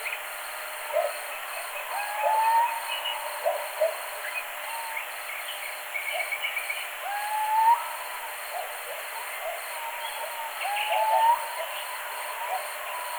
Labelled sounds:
Little Owl (Athene noctua)
- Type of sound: call, song
- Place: Hotel El Horcajo (near Montecorto), Málaga, Andalusia, Spain
- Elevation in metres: 440
- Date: 2023-04-21 05:30